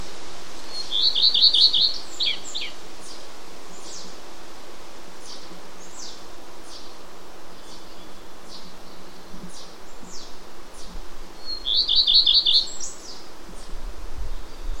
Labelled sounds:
Common Redstart (Phoenicurus phoenicurus)
- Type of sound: mimicry/imitation, song
- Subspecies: phoenicurus
- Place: Forêt d'Halatte, Oise, Hauts-de-France, France
- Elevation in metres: 110
- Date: 1992-05-12 14:30
- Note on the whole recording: Forêt d'Halatte, deciduous forest. Mimicry of Sardinian Warbler (between 1:12 and 1:13). Recorded with SONY TCD10 (DAT) & Telinga